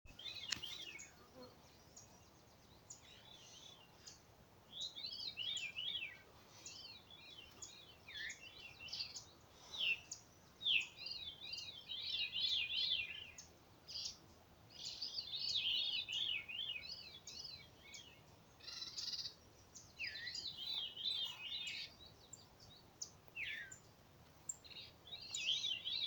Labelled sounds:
Veery (Catharus fuscescens)
- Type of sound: song
- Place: Saint-Bruno-de-Montarville, La Vallée-du-Richelieu, Québec, Canada
- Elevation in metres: 40
- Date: 2019-07-01 10:30